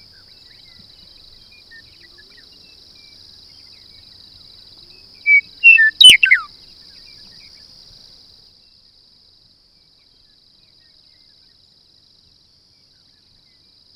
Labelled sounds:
Western Meadowlark (Sturnella neglecta)